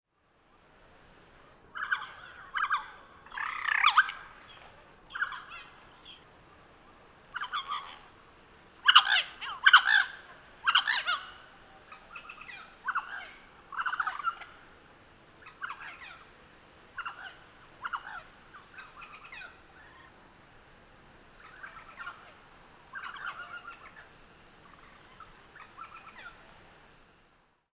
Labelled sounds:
White-necked Crow (Corvus leucognaphalus)
- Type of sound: call
- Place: Rabo de Gato, Independencia, Dominican Republic
- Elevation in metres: 400
- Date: 2016-02-13 17:00
- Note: Calls from a small flock of birds moving high through tall but disturbed semi-humid forest